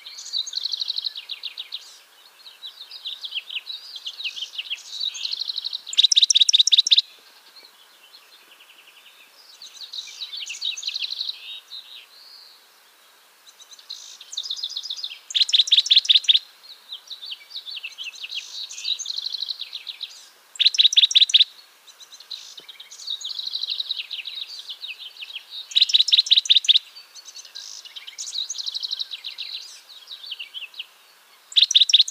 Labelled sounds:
Oak Titmouse (Baeolophus inornatus)